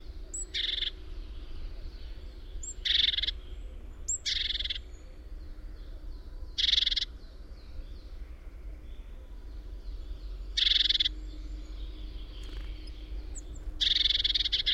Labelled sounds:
Great Tit (Parus major)
- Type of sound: call
- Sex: male
- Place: Lake Wigry, Poland
- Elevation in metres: 150
- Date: 2012-05-04 07:45